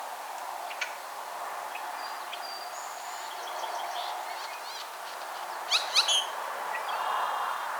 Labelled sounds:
Great-tailed Grackle (Quiscalus mexicanus)
- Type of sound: call, song
- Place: Ford's Pond - Sutherlin, Douglas County, Oregon, United States
- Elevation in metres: 120
- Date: 2018-05-24 20:26
- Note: Bird singing from low willows on shore of pond. 12dB high pass filter at 1000kHz